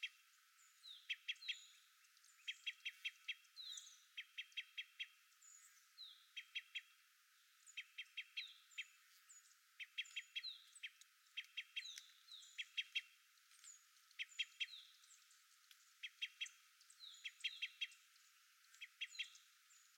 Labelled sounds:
Red Crossbill (Loxia curvirostra)
- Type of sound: call